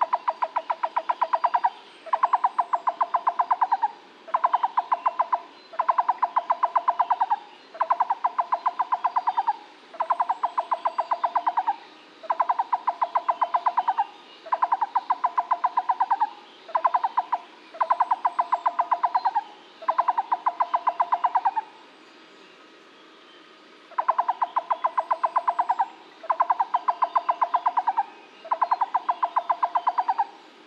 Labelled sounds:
Chinese Barbet (Psilopogon faber)
- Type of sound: song